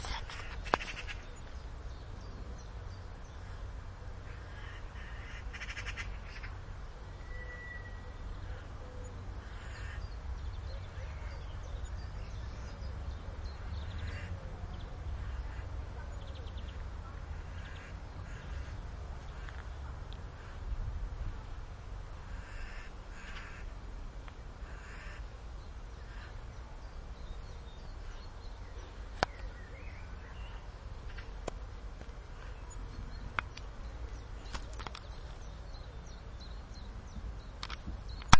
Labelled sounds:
Eurasian Magpie (Pica pica)
- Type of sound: call, duet
- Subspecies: pica
- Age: adult
- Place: Gmina Kęty (near Kęty), Powiat oświęcimski, Małopolskie, Poland
- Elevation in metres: 280
- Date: 2021-05-10 11:10